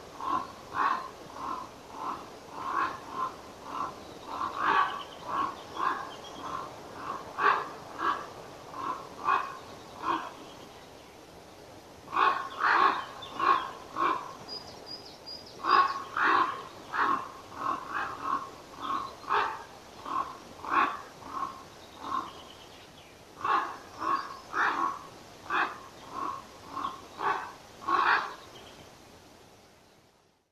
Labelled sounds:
Northern Raven (Corvus corax)
- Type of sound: call